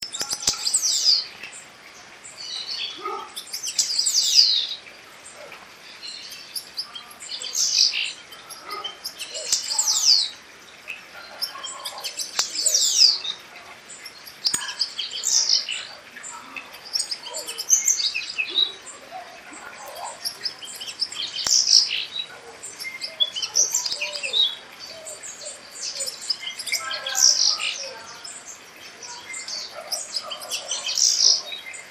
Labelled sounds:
Purple-throated Euphonia (Euphonia chlorotica)
- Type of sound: song
- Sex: male
- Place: Reserva do Setor Sítio de Recreio Caraíbas-Goiânia, Goiás, Brazil
- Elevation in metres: 750
- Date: 2019-04-23 9:11